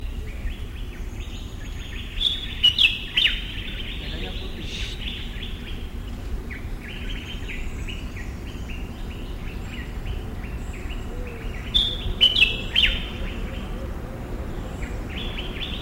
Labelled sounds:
Willie Wagtail (Rhipidura leucophrys)
- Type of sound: song
- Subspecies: melaleuca
- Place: Kuala Kencana, Freeport, Papua, Indonesia
- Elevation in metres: 170
- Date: 1997-01-24 06:40